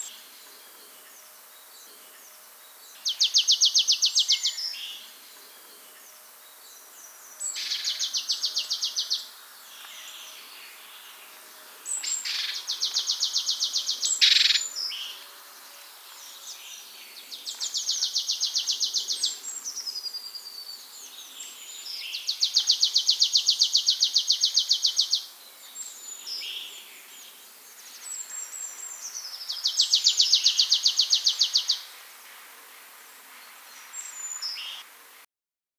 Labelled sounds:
Marsh Tit (Poecile palustris)